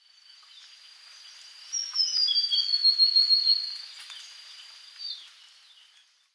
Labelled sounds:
Grey-throated Babbler (Stachyris nigriceps)
- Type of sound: song
- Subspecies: yunnanensis
- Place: Pha Ngern valley and viewpoint, Vang Vieng, Vientiane Province, Laos
- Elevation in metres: 500
- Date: 2023-12-15 06:45